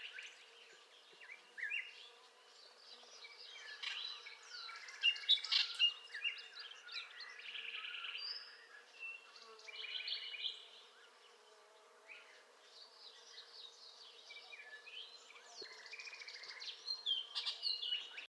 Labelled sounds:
Streak-backed Oriole (Icterus pustulatus)